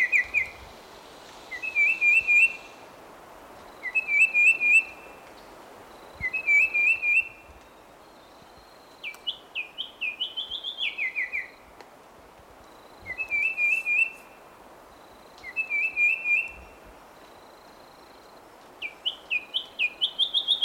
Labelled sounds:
Mountain Mouse-warbler (Origma robusta)
- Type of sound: song